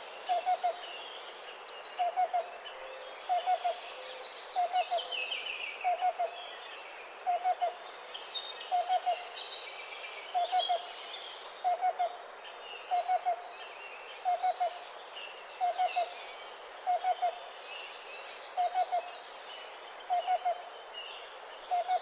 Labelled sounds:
Black-billed Cuckoo (Coccyzus erythropthalmus)
- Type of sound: song